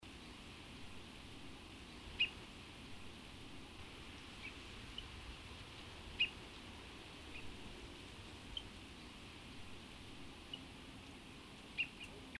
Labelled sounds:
Masked Water Tyrant (Fluvicola nengeta)
- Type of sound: call
- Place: Lagoa Vermelha, Saquarema, RJ, Brazil
- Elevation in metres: 0
- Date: 2019-11-02 10:15